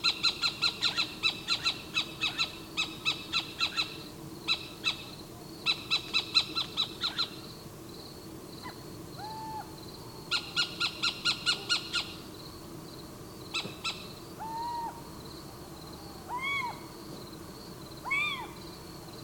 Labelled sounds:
Little Owl (Athene noctua)
- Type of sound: call